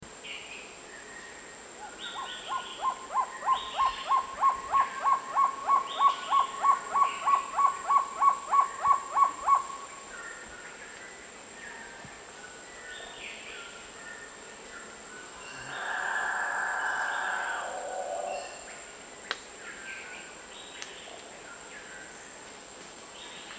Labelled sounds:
Black-tailed Trogon (Trogon melanurus)
- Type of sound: song
- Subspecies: melanurus
- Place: Amajari, State of Roraima, Brazil
- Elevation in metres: 130
- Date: 2019-02-04 07:00